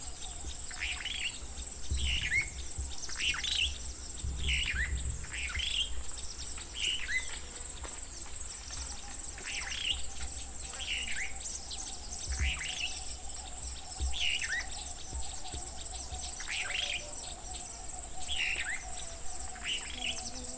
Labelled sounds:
Yellow-billed Shrike (Corvinella corvina)
- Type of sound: song